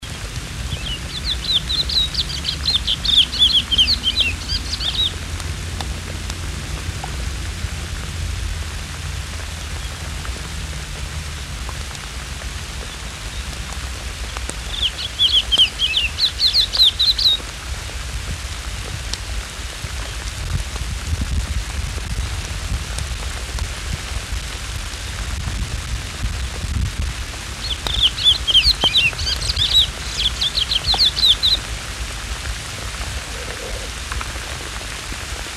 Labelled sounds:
Black-billed Seed Finch (Sporophila atrirostris)
- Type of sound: song
- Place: Zamora-Chinchipe: SE Zumba: turnoff to Chito on La Chonta - El Chorro road, Ecuador
- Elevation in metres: 1150
- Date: 2003-02-08